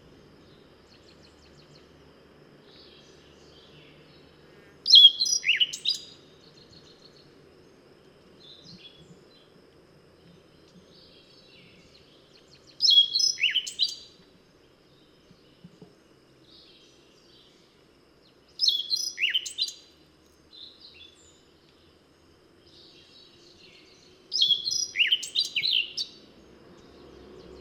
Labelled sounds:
Orange-billed Nightingale-Thrush (Catharus aurantiirostris)
- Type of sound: song